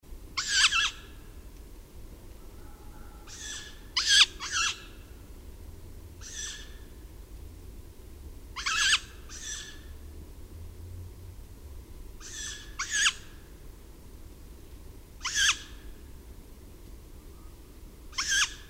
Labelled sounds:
Tawny Owl (Strix aluco)
- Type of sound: begging call, hatchling or nestling
- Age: nestling
- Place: Ludwigsburg (near Sersheim), Stuttgart, Baden-Württemberg, Germany
- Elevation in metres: 240
- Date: 2021-04-26 22:41
- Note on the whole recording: 80 Hz Hochpass-Filter, Telinga Parabol, zoom H2n; mindestens 3 Ästlinge lang anhaltend rufend